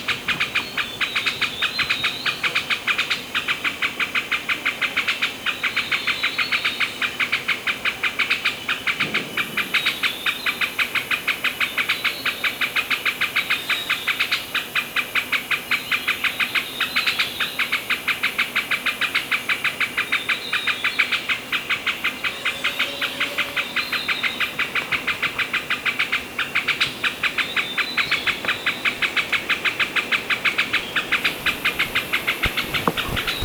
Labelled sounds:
Red-tailed Bristlebill (Bleda syndactylus)
- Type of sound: call
- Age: adult
- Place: Kakamega Forest Reserve, Kenya
- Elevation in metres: 1600
- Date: 2023-06-05 08:30